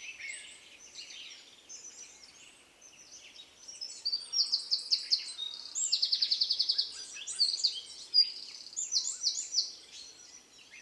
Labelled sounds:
Eurasian Wren (Troglodytes troglodytes)
- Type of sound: song